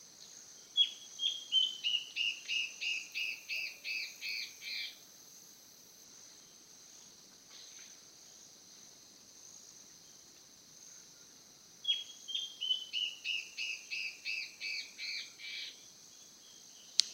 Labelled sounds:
Yellow-browed Antbird (Hypocnemis hypoxantha)
- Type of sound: song